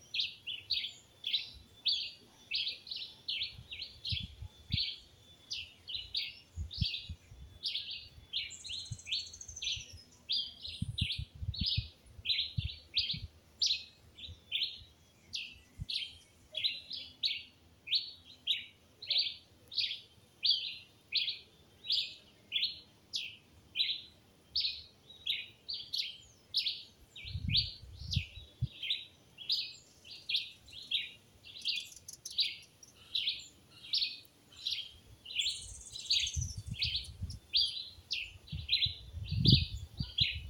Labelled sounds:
Yellow-green Vireo (Vireo flavoviridis)
- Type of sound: song